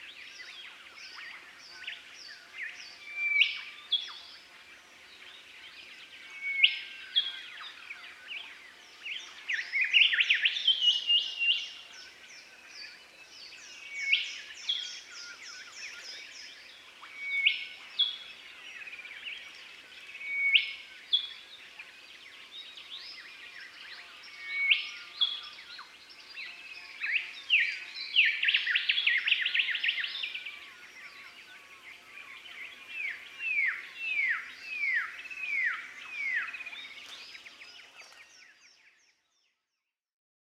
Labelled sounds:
Rufous Whistler (Pachycephala rufiventris)
- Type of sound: song